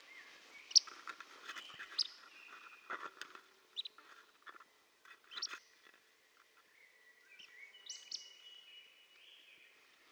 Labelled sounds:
Eurasian Woodcock (Scolopax rusticola)
- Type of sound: alarm call, call, flight call, interaction calls between two birds
- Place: Matsalu National Park, Ridala Parish, Läänemaa, Estonia
- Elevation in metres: 0
- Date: 2020-07-07 21:30